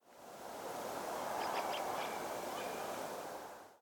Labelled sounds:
Ring Ouzel (Turdus torquatus)
- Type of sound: nocturnal flight call, nocturnal flight call
- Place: Tarnos, Landes, Nouvelle-Aquitaine, France
- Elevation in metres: 40
- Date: 2020-03-28 03:37